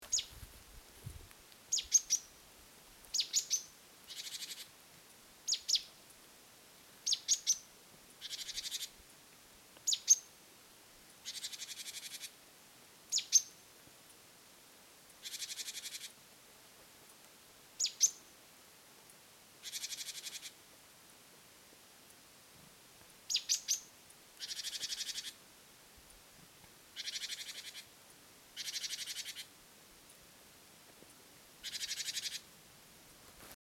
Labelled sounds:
Great Tit (Parus major)
- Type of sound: alarm call, call
- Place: Torgu Parish, Saaremaa, Estonia
- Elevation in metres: 10
- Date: 2015-02-28 17:30